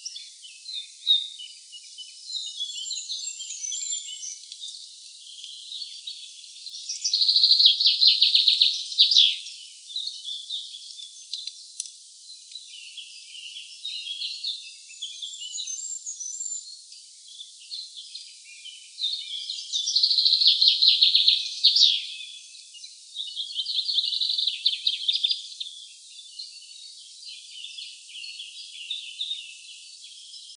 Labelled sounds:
Goldcrest (Regulus regulus)
- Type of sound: song